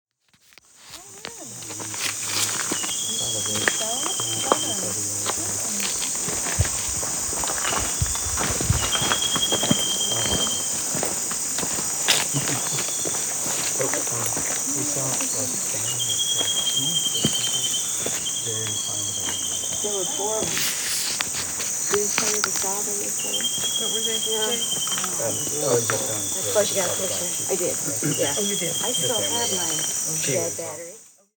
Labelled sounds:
Trilling Gnatwren (Ramphocaenus melanurus)
- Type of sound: song
- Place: La Esmeralda, Santa María Chimalapa, Oaxaca, Mexico
- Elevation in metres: 100
- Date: 2022-11-24 8:28